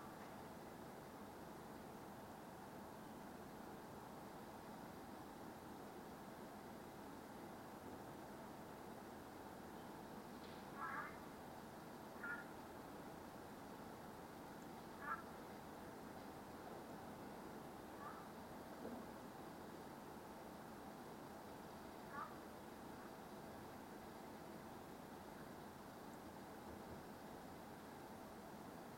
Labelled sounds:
Tundra Bean Goose (Anser serrirostris)